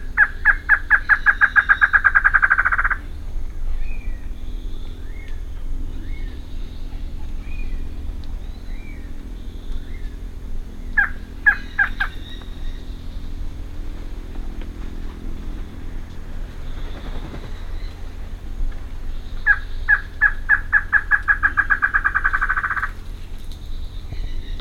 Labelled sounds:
Natterer's Slaty Antshrike (Thamnophilus stictocephalus)
- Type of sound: song